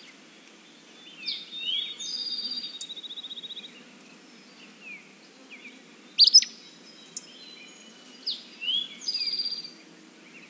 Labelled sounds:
Acadian Flycatcher (Empidonax virescens)
- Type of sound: song